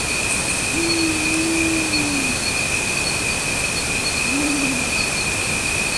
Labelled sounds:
Arabian Eagle-Owl (Bubo milesi)
- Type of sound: call
- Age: adult, uncertain
- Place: Wadi Darbat, Dhofar, Oman
- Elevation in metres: 280
- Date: 2017-12-25 19:00
- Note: A distant call in the rocks. orig: 29 s 48 kHz 16 bit wav mp3: 6 s 320 Kb/s setup: Sennheiser MKE 400 + dead cat +Samsung Galaxy A510 "Bat recorder"-App by Bill Kraus